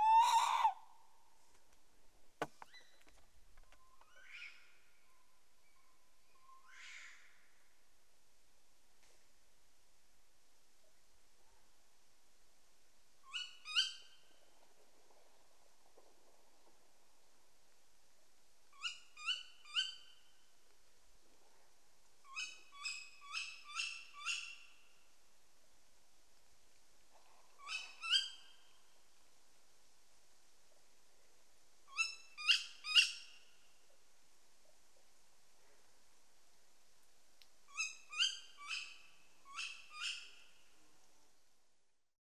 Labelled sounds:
Tawny Owl (Strix aluco)
- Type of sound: call